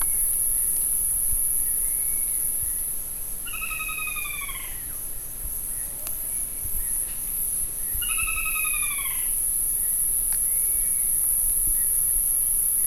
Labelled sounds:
Buff-throated Foliage-gleaner (Automolus ochrolaemus)
- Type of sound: song
- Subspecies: pallidigularis
- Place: RNA El Paujil, Serrania de las Quinchas, Santander, Colombia., Colombia
- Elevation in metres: 200
- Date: 2021-08-04 16:30